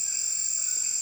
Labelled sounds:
White-throated Toucan (Ramphastos tucanus)
- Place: CNRS Nouragues Research Station, French Guiana
- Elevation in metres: 190
- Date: 2022-11-15 18:00